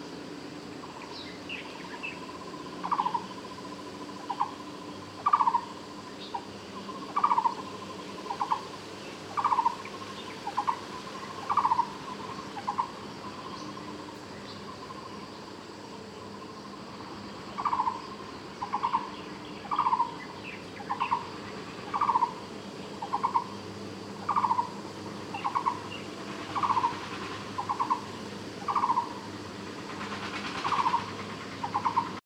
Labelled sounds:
Taiwan Barbet (Psilopogon nuchalis)
- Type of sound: song